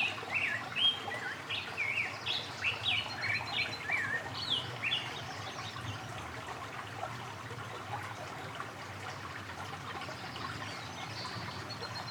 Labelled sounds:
Black-headed Grosbeak (Pheucticus melanocephalus)
- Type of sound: song